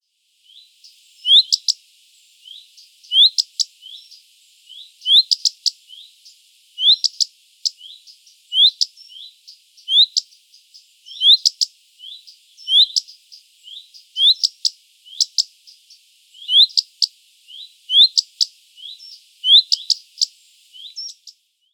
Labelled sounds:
Common Redstart (Phoenicurus phoenicurus)
- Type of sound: alarm call
- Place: Hintermoor, Weddingstedt, Dithmarschen, Schleswig-Holstein, Germany
- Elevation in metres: 5
- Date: 2011-06-03
- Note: in agricultural landscape with wall hedges and trees